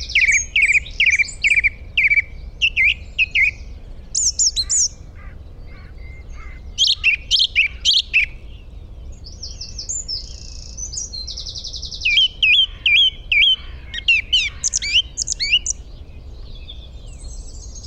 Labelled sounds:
Song Thrush (Turdus philomelos)
- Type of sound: song